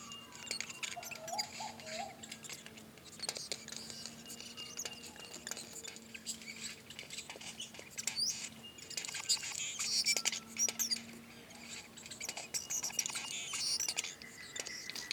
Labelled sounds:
Regent Bowerbird (Sericulus chrysocephalus)